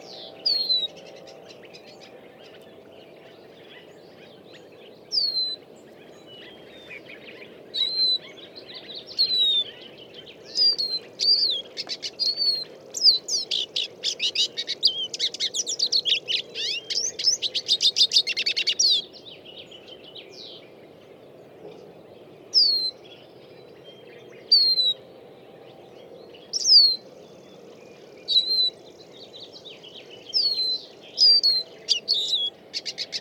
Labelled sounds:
Lesser Goldfinch (Spinus psaltria)
- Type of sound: song